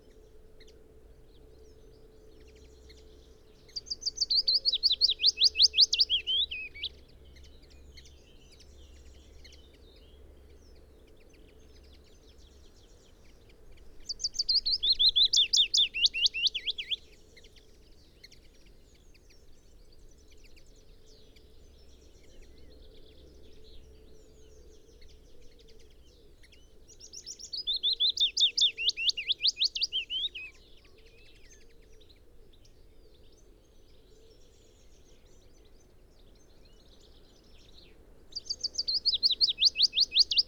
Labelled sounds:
Willow Warbler (Phylloscopus trochilus)
- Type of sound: song